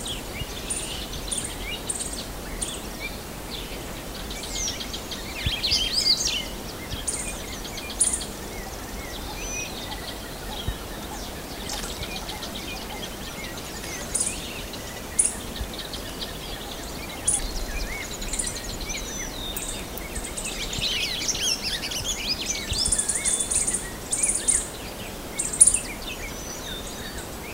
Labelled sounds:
Chestnut-crowned Sparrow-Weaver (Plocepasser superciliosus)
- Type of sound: song